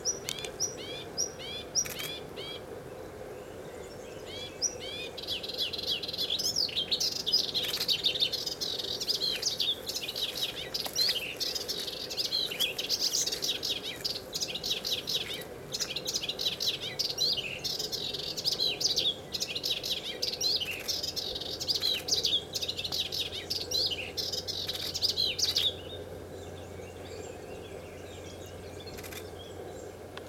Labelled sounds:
Melodious Warbler (Hippolais polyglotta)
- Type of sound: song
- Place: Greater Bilbao (near Getxo), Bizkaia, Euskadi, Spain
- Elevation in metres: 80
- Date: 2018-06-09 09:00